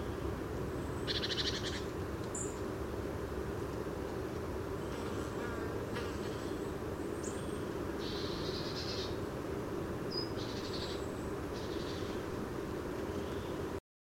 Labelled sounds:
Great Tit (Parus major)
- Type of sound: call